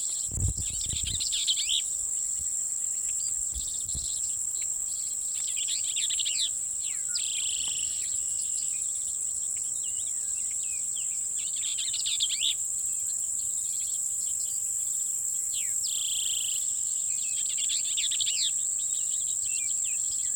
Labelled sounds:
Bell's Vireo (Vireo bellii)
- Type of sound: song